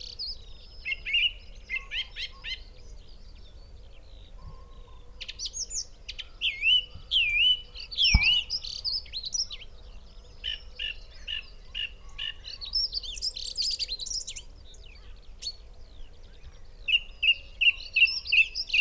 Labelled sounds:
Song Thrush (Turdus philomelos)
- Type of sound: song